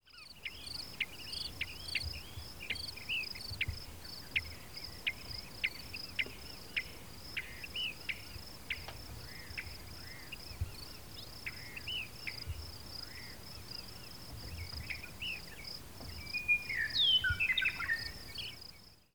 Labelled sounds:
Western Meadowlark (Sturnella neglecta)
- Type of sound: call, song
- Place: Cone Mtn BBS, Las Animas County, Colorado, United States
- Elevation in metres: 1700
- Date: 2016-06-11 07:05